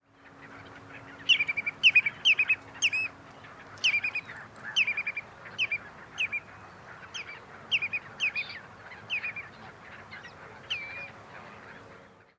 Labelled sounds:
Common Redshank (Tringa totanus)
- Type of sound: alarm call, flight call
- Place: Tagus Estuary Nature Reserve (near Samora Correia), Benavente, Santarém, Portugal
- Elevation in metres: 0
- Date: 2021-08-01 09:00